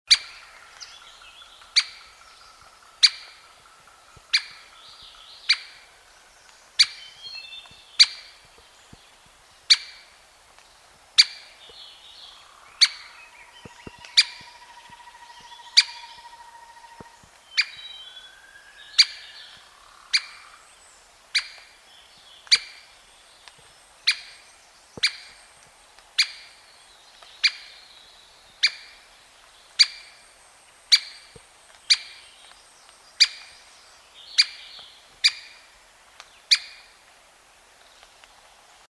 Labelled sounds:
Crimson-breasted Woodpecker (Dryobates cathpharius)
- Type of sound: call
- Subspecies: tenebrosus
- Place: Mount Fansipan, Sa Pa, Vietnam
- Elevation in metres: 2200
- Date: 2010-03-28